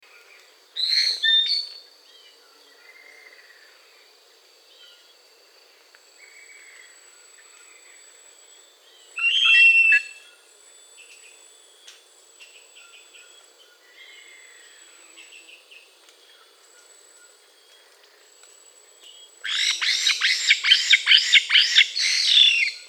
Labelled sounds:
White-bellied Parrot (Pionites leucogaster)
- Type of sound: call
- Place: Cristalino Jungle Lodge, MT, Brazil
- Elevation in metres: 250
- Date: 2009-08-19 09:00